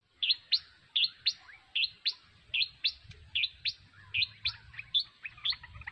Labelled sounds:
Red-faced Cisticola (Cisticola erythrops)
- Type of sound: song
- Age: adult
- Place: Mandegee farm, oloitoktok, Kenya
- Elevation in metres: 1500
- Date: 2020-11-11 9:02